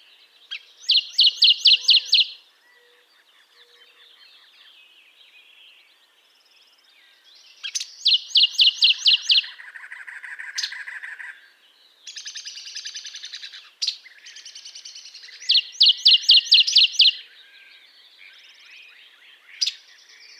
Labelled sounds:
Canyon Towhee (Melozone fusca)
- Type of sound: song